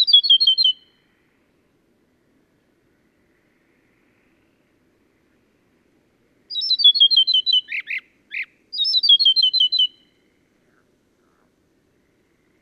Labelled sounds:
Blyth's Reed Warbler (Acrocephalus dumetorum)
- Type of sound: song